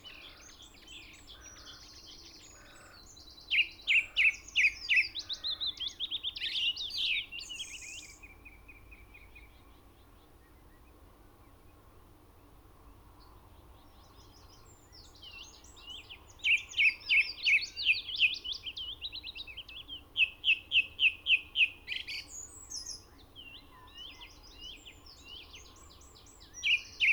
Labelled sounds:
Song Thrush (Turdus philomelos)
- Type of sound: song